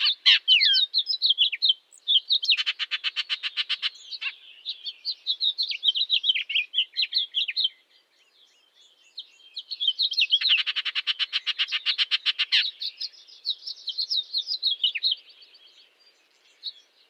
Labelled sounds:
Bullock's Oriole (Icterus bullockii)